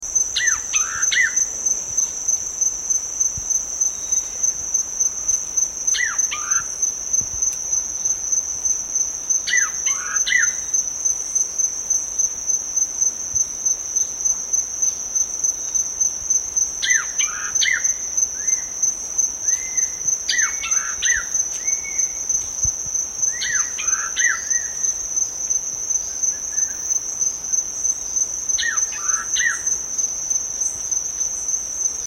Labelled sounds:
Sooty-headed Wren (Pheugopedius spadix)
- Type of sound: call
- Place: cloud forest at Pirre Camp, Cerro Pirre, Darien, Panama
- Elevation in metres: 1300
- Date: 2009-06-25 15:30